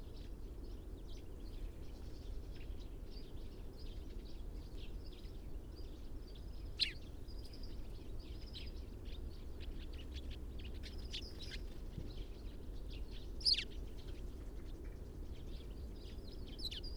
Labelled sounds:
Eurasian Tree Sparrow (Passer montanus)